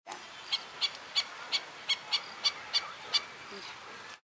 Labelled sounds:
Black-necked Stilt (Himantopus mexicanus)
- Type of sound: alarm call
- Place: Máncora, Talara Province, Piura Region, Peru
- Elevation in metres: 0
- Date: 2013-07-25 11:30
- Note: Pequeño humedal dentro del pueblo, alrededor de 15 individuos en el lugar. Otro individuo diferente de la grabación anterior